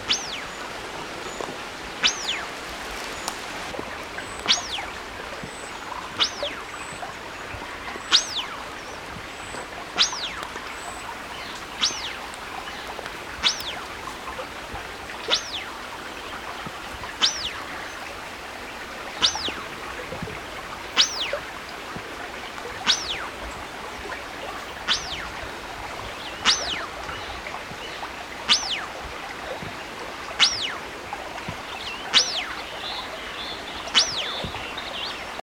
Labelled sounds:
Bare-faced Curassow (Crax fasciolata)
- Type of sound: call